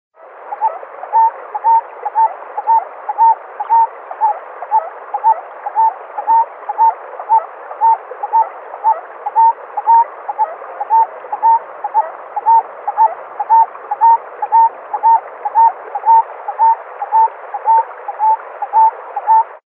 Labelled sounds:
Grey-breasted Seedsnipe (Thinocorus orbignyianus)
- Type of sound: song
- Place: Laguna Horcones, Mendoza, Argentina
- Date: 1984-01-21